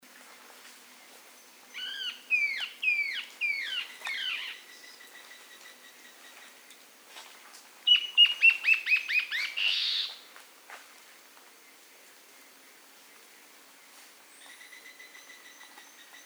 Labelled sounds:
Peruvian Warbling Antbird (Hypocnemis peruviana)
- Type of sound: call, song
- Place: Morro de Calzada, San Martin, Peru
- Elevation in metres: 900
- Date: 2013-06-27 09:00
- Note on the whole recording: Response to playback from a bird <2m up in open, short woodland edge by 'campo rupestre' type habitat with dense bracken. Not seen well, possibly a female